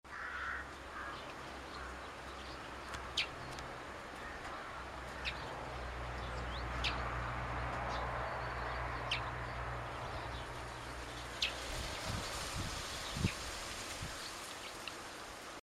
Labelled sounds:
Rook (Corvus frugilegus)
- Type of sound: call
- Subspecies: frugilegus
- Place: Toky, Pidvolochys'kyi district, Ternopil's'ka oblast, Ukraine
- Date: 2017-10-14 10:20